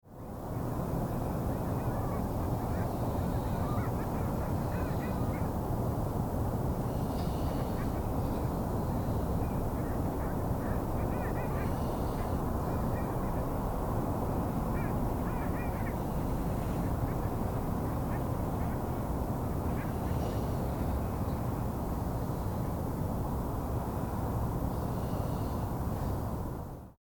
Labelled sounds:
Long-tailed Duck (Clangula hyemalis)
- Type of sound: flight call, nocturnal flight call
- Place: Helsinki, Helsinki, Uusimaa, Finland
- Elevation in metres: 40
- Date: 2019-05-20 00:18